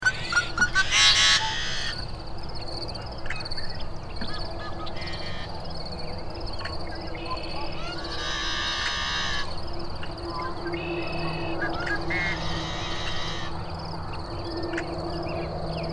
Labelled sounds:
Yellow-headed Blackbird (Xanthocephalus xanthocephalus)
- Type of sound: call, song
- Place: Confluence Park, Delta, Delta County, Colorado, United States
- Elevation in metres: 1500
- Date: 2014-05-29 05:40
- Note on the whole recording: Songs and calls from individual in marshland in city park. Gap spans about 30 seconds